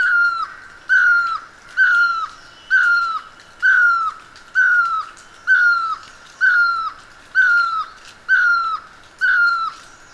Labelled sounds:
Great Barbet (Psilopogon virens)
- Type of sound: song